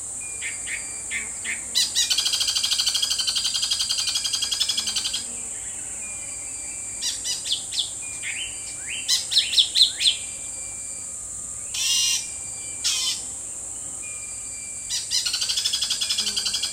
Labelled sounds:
Fork-tailed Drongo (Dicrurus adsimilis)
- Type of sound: song